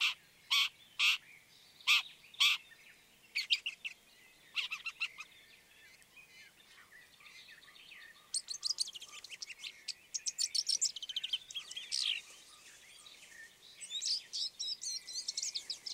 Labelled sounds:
Red-backed Shrike (Lanius collurio)